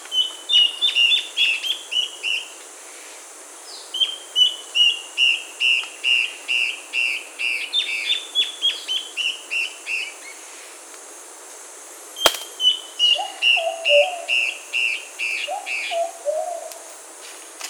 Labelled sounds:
Yellow-browed Antbird (Hypocnemis hypoxantha)